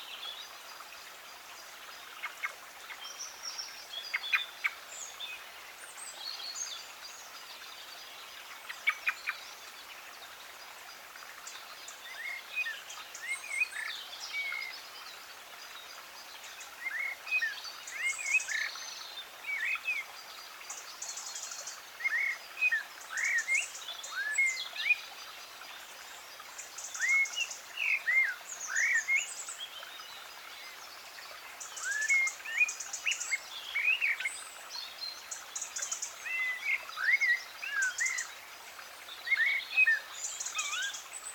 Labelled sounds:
Common Blackbird (Turdus merula)